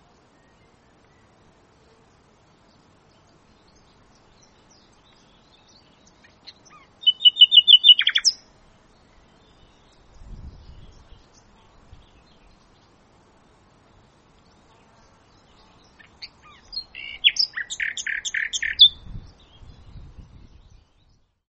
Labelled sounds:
Common Nightingale (Luscinia megarhynchos)
- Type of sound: song